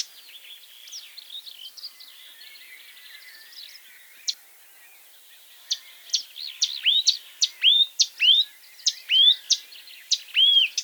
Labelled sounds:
Marsh Warbler (Acrocephalus palustris)